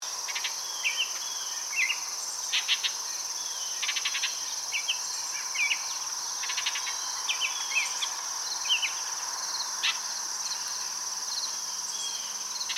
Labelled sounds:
Baltimore Oriole (Icterus galbula)
- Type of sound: call, song
- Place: Tama (near Burlington), Des Moines, Iowa, United States
- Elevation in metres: 220
- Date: 2020-08-21 08:00
- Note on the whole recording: Either an adult female or juvenile male. About 20m away in canopy of deciduous forest